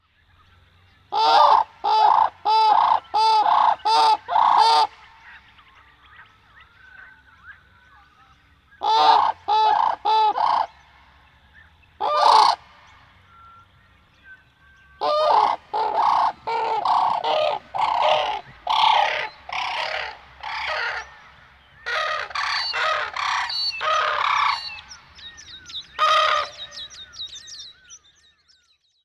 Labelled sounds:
Brolga (Antigone rubicunda)
- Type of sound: call
- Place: Nyngan, New South Wales, Australia
- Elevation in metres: 180
- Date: 2015-10-12 08:00